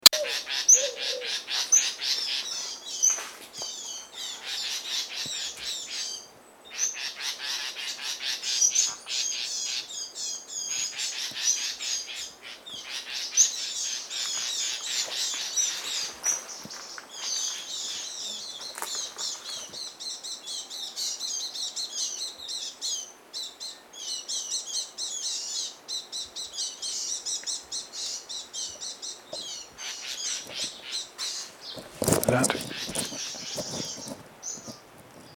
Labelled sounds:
Tinian Monarch (Monarcha takatsukasae)
- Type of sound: call
- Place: Tinian, Northern Mariana Islands, Micronesia
- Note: bird mobbing Collared Kingfisher